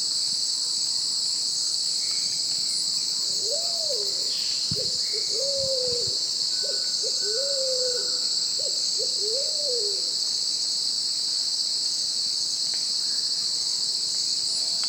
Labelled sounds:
Pale-vented Pigeon (Patagioenas cayennensis)
- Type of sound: song